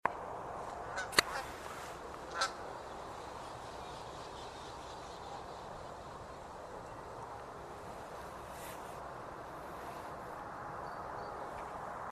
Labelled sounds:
Barnacle Goose (Branta leucopsis)
- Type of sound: flight call
- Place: Neuenheimer Feld, Rhein-Neckar-Kreis (near Heidelberg), Karlsruhe, Baden-Württemberg, Germany
- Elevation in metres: 110
- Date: 2019-01-10 11:49
- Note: Four individuals flying downstream on the Neckar